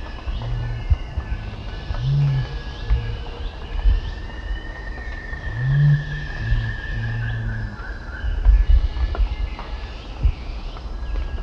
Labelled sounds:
Razor-billed Curassow (Mitu tuberosum)
- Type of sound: song